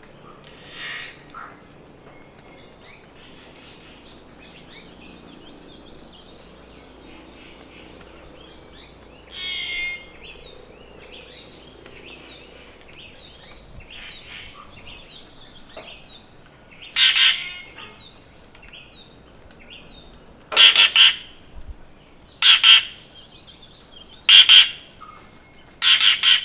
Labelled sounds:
Inca Jay (Cyanocorax yncas)
- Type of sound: call